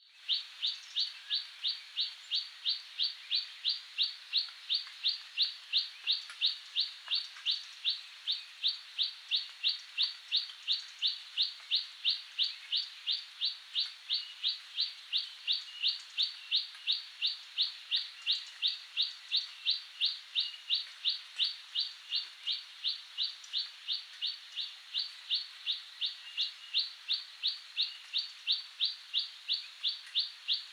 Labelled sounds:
Little Spiderhunter (Arachnothera longirostra)
- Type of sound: song
- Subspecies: sordida
- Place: Pha Ngern valley and viewpoint, Vang Vieng, Vientiane Province, Laos
- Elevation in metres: 500
- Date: 2022-02-06 07:00
- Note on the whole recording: First 10-15 seconds of this sequence not included in recording